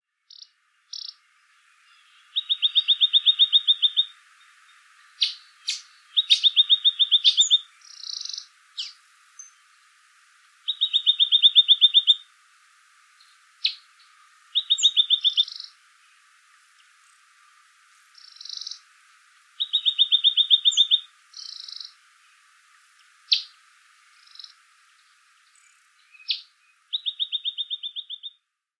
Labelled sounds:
Jameson's Firefinch (Lagonosticta rhodopareia)
- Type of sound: song
- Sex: female
- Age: adult
- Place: City of Matlosana (near Klerksdorp), Southern DC, North West, South Africa
- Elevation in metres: 1300
- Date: 2021-03-14 16:00
- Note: Calling in small stand of thorn trees in suburbia